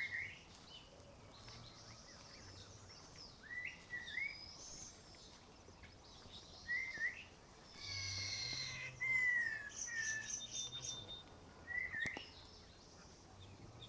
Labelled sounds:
Grey-sided Laughingthrush (Pterorhinus caerulatus)